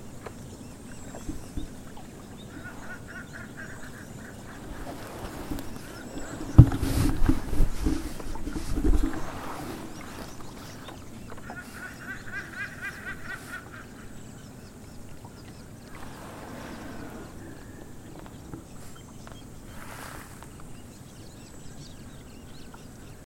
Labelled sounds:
Black-and-white-casqued Hornbill (Bycanistes subcylindricus)
- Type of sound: song